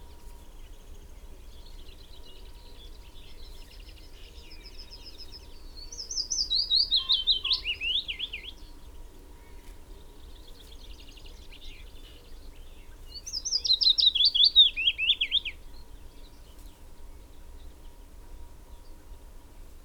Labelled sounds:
Willow Warbler (Phylloscopus trochilus)
- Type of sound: song